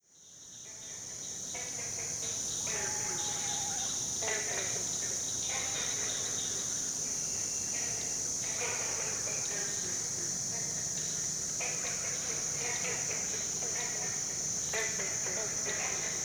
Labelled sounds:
Eastern Screech Owl (Megascops asio)
- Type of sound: call
- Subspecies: floridanus
- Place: Bloomingdale, Chatham County, Georgia, United States
- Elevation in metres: 20
- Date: 2016-07-10 05:30
- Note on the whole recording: Period between vocalizations is intact as recorded. I boosted volume slightly, but the chorus of Green Frog (Lithobates clamitans) and Southern Cricket Frog (Acris gryllus) as well as the insect life is pretty overwhelming. I attempted equalization in Audacity without success. The recording demonstrated a variety of this species vocalization apart from the expected whinny. The habitat is largely pine forest with small wetland pockets throughout